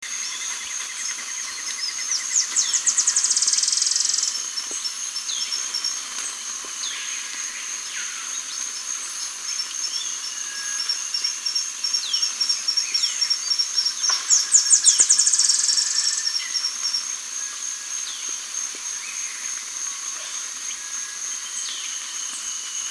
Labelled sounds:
Chestnut-shouldered Antwren (Euchrepomis humeralis)
- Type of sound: song
- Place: Purus River, Boca do Acre, State of Amazonas, Brazil
- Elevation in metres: 150
- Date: 2017-06-25 06:30
- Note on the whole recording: FCF02152 - Fonoteca Casa da Floresta